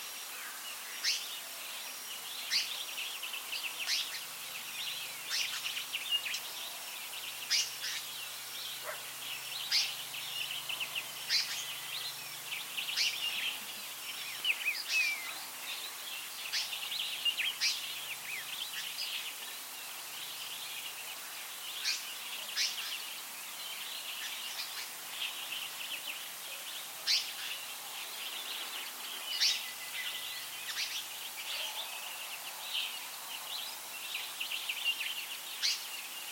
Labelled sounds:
African Paradise Flycatcher (Terpsiphone viridis)
- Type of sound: call
- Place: Grahamstown, Western District, Eastern Cape, South Africa
- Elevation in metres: 550
- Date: 2016-03-18 06:30